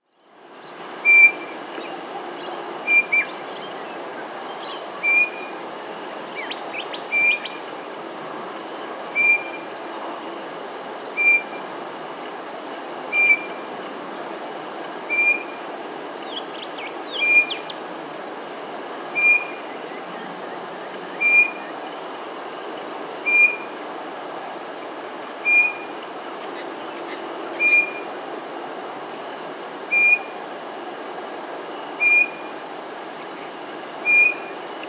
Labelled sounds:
Grey Shrikethrush (Colluricincla harmonica)
- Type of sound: begging call
- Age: juvenile
- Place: Munmorah State Conservation Area, New South Wales, Australia
- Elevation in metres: 60
- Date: 2019-03-09 08:00
- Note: Very young Grey Shrikethrush alone, no parents in sight. Bird photographed to confirm ID